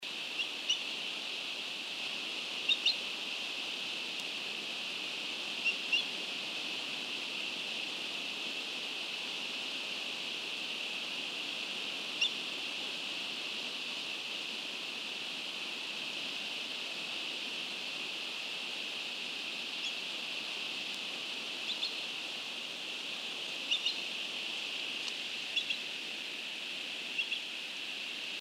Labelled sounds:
Beach Stone-curlew (Esacus magnirostris)
- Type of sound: call
- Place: Maluro, Lautem (exact location unclear), East Timor
- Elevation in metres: 10
- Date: 2005-05-10